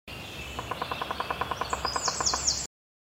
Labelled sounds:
Middle Spotted Woodpecker (Dendrocoptes medius)
- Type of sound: drumming
- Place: Germersheim (near Hördt), Karlsruhe, Rheinland-Pfalz, Germany
- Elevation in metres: 110
- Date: 2017-04-30 09:48
- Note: fifth drum-roll on video at cavity in dead poplar